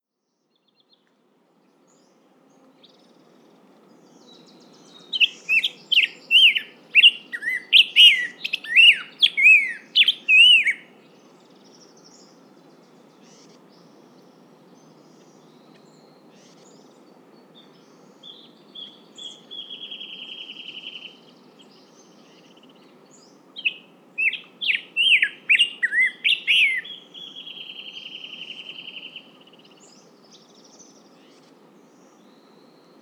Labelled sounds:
Black-headed Grosbeak (Pheucticus melanocephalus)
- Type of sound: song
- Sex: male
- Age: adult
- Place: Coon Creek Trail, Montana de Oro State Park, California, United States
- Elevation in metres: 50
- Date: 2021-05-02 11:10
- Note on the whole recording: Interesting long series of notes (30 and 26 notes respectively) at end of these two songs: 3:31.0 , and 5:56.0 . (Sennheiser ME62 omni mic, 24 inch Roché parabola, Marantz PMD 661)